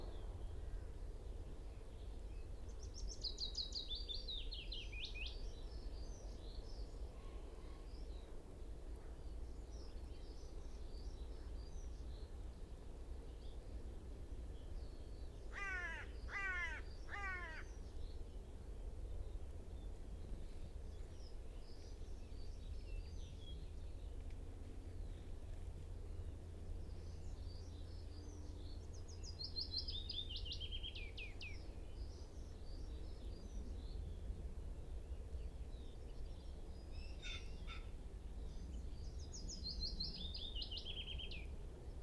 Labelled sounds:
Willow Warbler (Phylloscopus trochilus)
- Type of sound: song
- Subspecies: trochilus
- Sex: male
- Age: adult
- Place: Ryedale District, (near West Lutton), North Yorkshire, England, United Kingdom
- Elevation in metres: 100
- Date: 2021-04-27 07:10
- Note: Willow warbler song ... dpa 4060s in parabolic to MIxPre3 ... not edited ... background noise